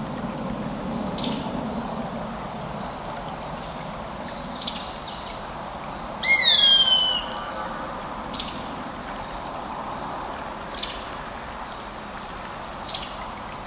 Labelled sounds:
Grey Hawk (Buteo plagiatus)
- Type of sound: call